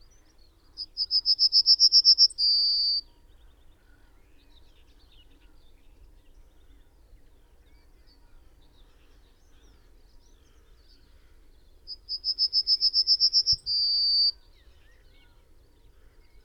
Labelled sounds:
Yellowhammer (Emberiza citrinella)
- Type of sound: song